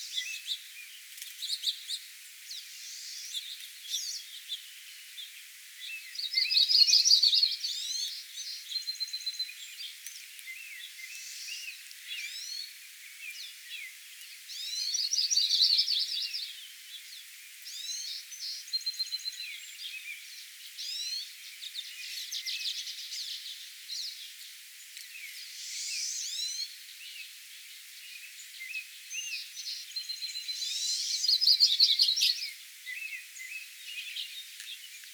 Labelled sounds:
Myrtle Warbler (Setophaga coronata)
- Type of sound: song